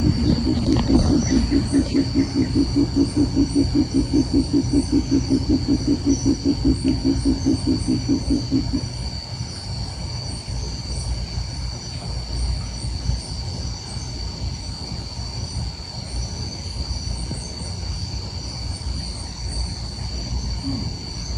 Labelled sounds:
Philippine Eagle-Owl (Bubo philippensis)
- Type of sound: call
- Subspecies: philippensis
- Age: adult
- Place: Morong, Bataan, Central Luzon, Philippines
- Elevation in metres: 120
- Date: 2024-03-02 10:30
- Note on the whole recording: Interesting grunting call before a few whistles and then the grunting call continues. Owl sitting high up in the canopy